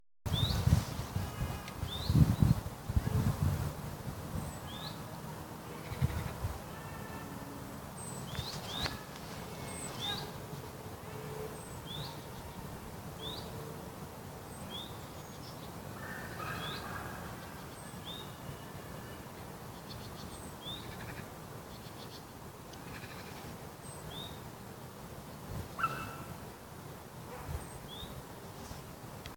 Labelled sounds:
Great Tit (Parus major)
- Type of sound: call
- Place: Arrondissement de Lille (near Villeneuve-d'Ascq), Nord, Hauts-de-France, France
- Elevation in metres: 30
- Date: 2022-02-06 16:07
- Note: Normalized at -12 dB